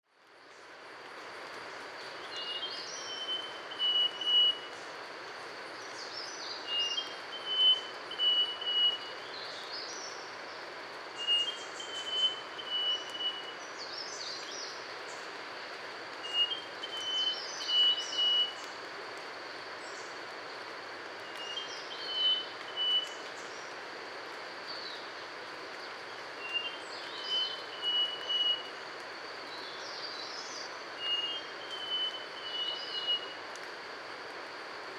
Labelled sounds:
Slaty Robin (Peneothello cyanus)
- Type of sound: song
- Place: Arfak Mountains, Vogelkop, Papua, Indonesia
- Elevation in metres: 1400
- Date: 2014-12-23 06:13
- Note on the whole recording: Rushing water in the background